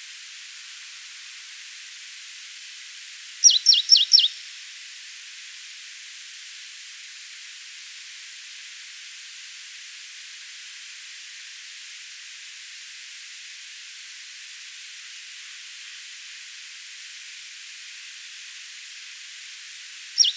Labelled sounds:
Dusky Warbler (Phylloscopus fuscatus)
- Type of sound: song